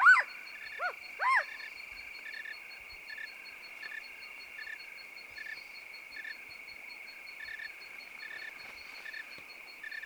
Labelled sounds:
Elegant Quail (Callipepla douglasii)
- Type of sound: song